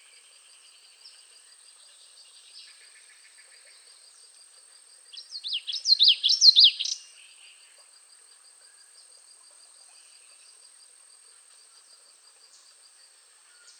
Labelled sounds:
Common Yellowthroat (Geothlypis trichas)
- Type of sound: song